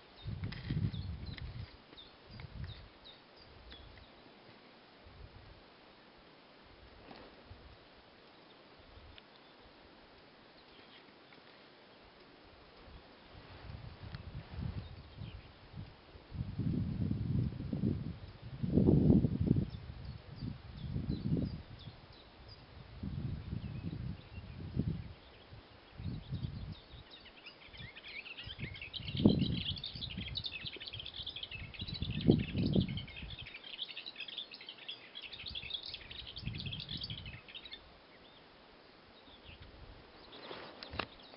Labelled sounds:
Booted Warbler (Iduna caligata)
- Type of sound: song